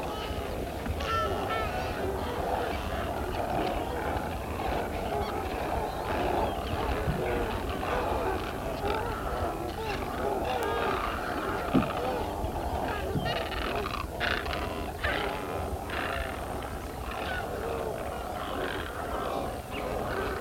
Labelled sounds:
Great Egret (Ardea alba)
- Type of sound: call